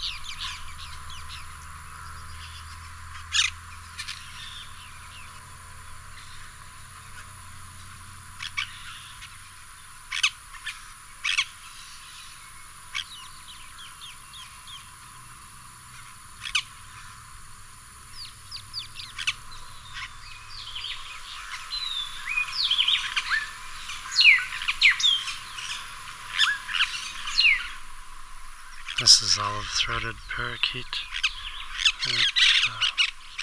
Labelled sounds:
Olive-throated Parakeet (Eupsittula nana)